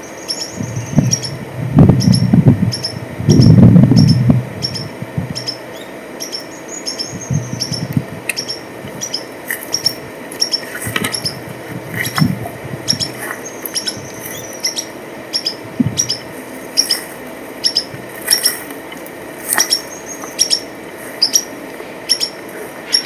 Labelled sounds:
Grey-headed Spinetail (Cranioleuca semicinerea)